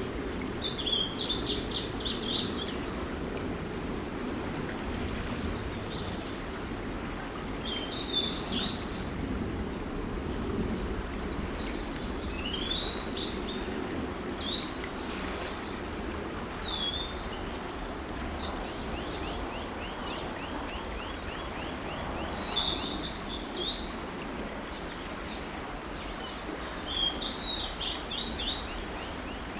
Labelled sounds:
Asian Stubtail (Urosphena squameiceps)
- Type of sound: song